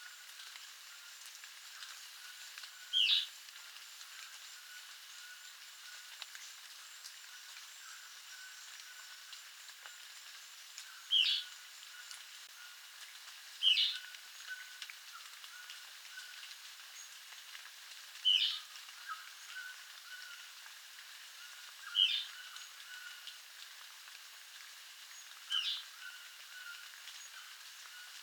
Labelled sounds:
Black-faced Antbird (Myrmoborus myotherinus)
- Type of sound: call